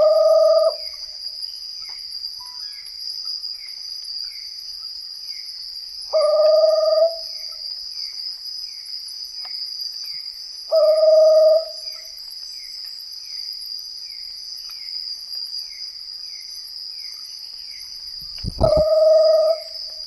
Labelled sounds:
Large Frogmouth (Batrachostomus auritus)
- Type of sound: call